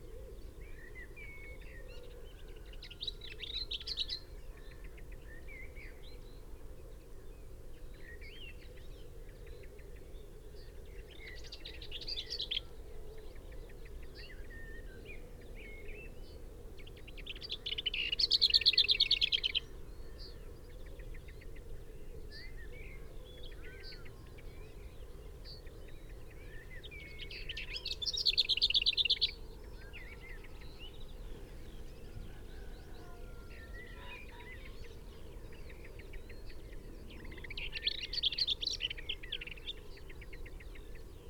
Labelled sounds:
Lesser Whitethroat (Curruca curruca)
- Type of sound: song